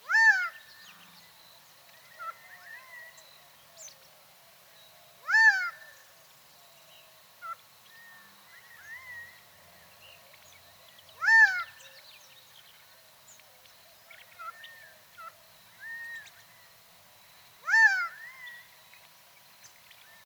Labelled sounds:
Gambel's Quail (Callipepla gambelii)